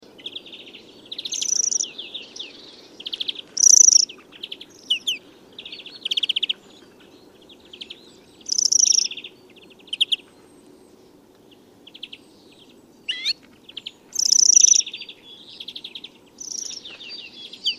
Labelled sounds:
European Greenfinch (Chloris chloris)
- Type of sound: call
- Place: Källedalen, Fröstorp, Tibro, Västergötland, Sweden
- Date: 2009-02-21 11:40